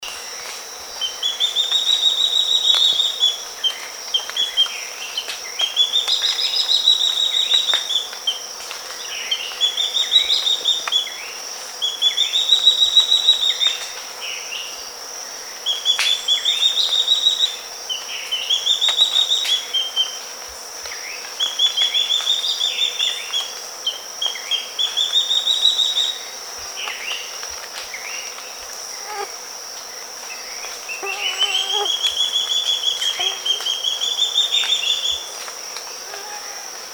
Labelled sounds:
Tiny Hawk (Accipiter superciliosus)
- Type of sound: song
- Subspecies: superciliosus
- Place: Parecis, Rondônia, Brazil
- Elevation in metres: 320
- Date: 2013-12-03 06:00